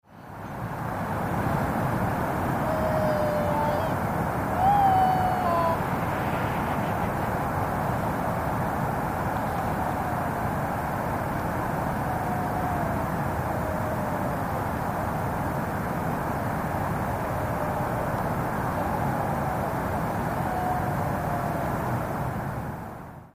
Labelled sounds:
Zino's Petrel (Pterodroma madeira)
- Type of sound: call
- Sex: female, male
- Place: Pico do Arieiro, Madeira, Portugal
- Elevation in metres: 1800
- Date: 2011-09-01 23:05
- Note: Birds flying over colony, calling.Recording equipment: 2x Sennheiser MKH 20 in Crown SASS housing, Sound devices 702